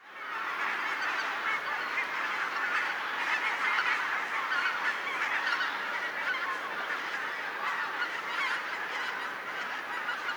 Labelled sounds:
Greater White-fronted Goose (Anser albifrons)
- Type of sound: call
- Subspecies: albifrons
- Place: Saftingen, Oost-Vlaanderen, Belgium
- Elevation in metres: 0
- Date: 2021-11-25 09:30
- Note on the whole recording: Large mixed species wintering flock, feeding in fields; White-fronted Goose seems to be the most vocal / best audible in this cut